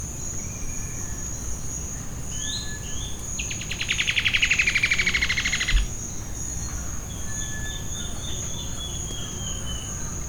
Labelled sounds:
White-flanked Antwren (Myrmotherula axillaris)
- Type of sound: song
- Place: Piedritas, Pando, BO, Bolivia
- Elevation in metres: 150
- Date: 2005-11-01 06:30
- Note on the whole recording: track T299. Habitat: Stunted forest. Weather: Hot, humid. Perch height: 2m. Distance to observer: 12m. Id-ed by: Voice+Sight. Sex of main vocalizer: M. Number vocalizing: 1